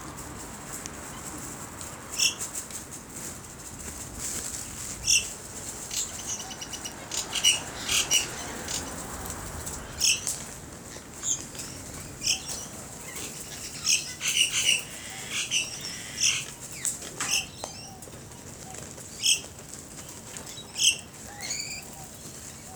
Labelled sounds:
Common Myna (Acridotheres tristis)
- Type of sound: song